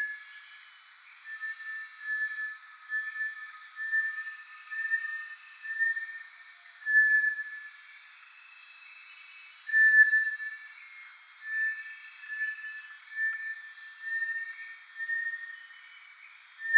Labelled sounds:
Bartlett's Tinamou (Crypturellus bartletti)
- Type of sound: song